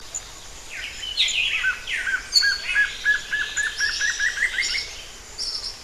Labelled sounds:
Black-crested Antshrike (Sakesphorus canadensis)
- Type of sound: ID certainty 100%. (Archiv. tape 152 side A track 2 seq. A)
- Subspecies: intermedius